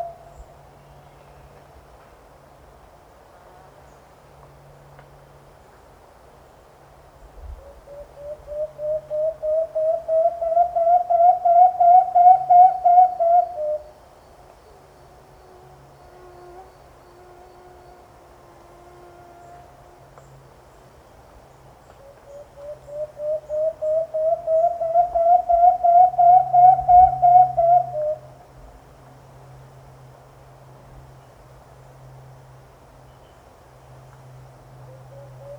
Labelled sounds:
Plain-backed Antpitta (Grallaria haplonota)
- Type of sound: song